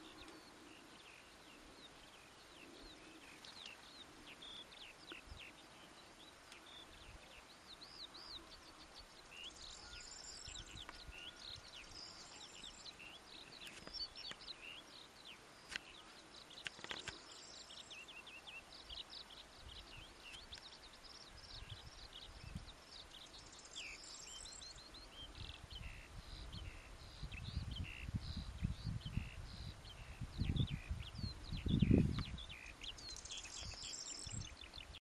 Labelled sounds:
Corn Bunting (Emberiza calandra)